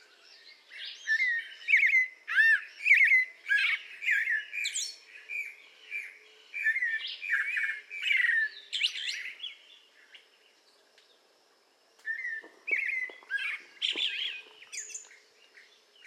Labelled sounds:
Rufous-backed Thrush (Turdus rufopalliatus)
- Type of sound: song